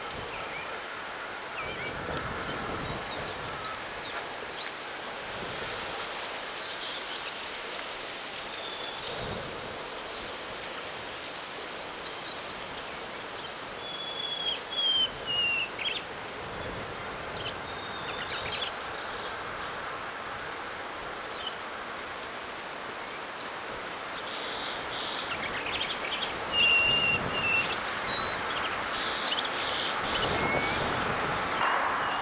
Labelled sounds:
Harris's Sparrow (Zonotrichia querula)